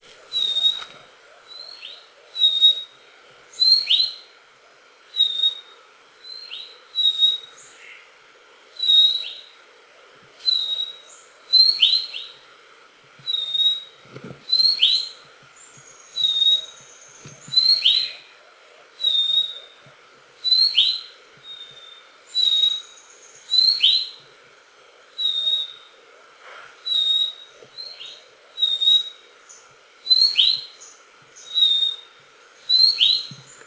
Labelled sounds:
White-vented Whistler (Pachycephala homeyeri)
- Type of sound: call, song
- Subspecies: winchelli
- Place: Siaton, Negros Oriental, Central Visayas, Philippines
- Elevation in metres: 340
- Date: 2014-05-24 09:00